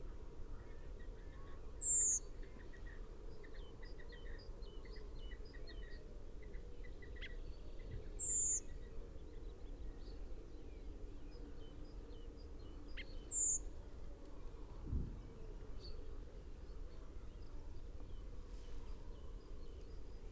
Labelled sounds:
Redwing (Turdus iliacus)
- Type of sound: call, flight call
- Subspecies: iliacus
- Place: Ryedale District (near Helperthorpe), North Yorkshire, England, United Kingdom
- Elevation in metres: 80
- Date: 2018-04-06 05:17
- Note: Redwing call ... not filtered ... parabolic ... background noise